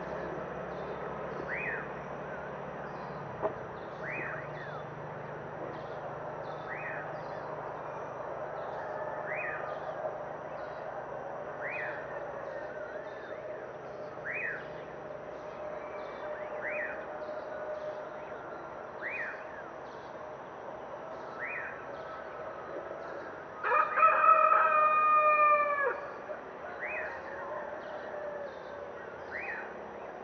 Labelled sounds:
Pauraque (Nyctidromus albicollis)
- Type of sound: song